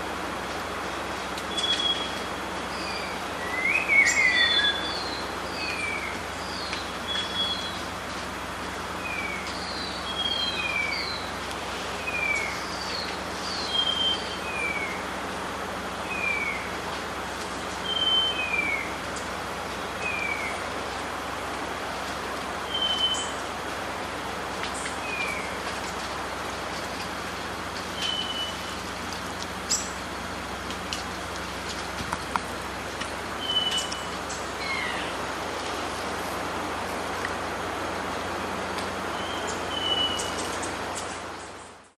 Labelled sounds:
Southern Nightingale-Wren (Microcerculus marginatus)
- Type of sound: song